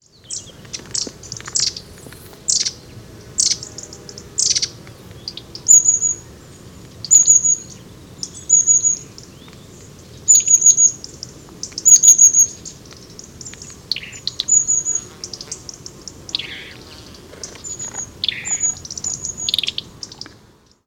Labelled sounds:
Long-tailed Tit (Aegithalos caudatus)
- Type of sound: call
- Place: Bordeira, Aljezur, Faro, Portugal
- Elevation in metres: 30
- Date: 2019-12-30 11:30
- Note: A flock of several birds